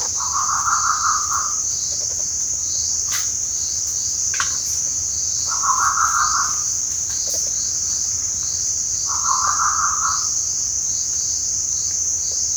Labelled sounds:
Grey Peacock-Pheasant (Polyplectron bicalcaratum)
- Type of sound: call